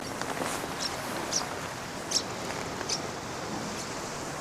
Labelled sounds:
South Georgia Pipit (Anthus antarcticus)
- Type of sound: flight call
- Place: Prion Island, South Georgia, Antarctica
- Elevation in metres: 0
- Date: 2013-04-08 13:00
- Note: Bird flying overhead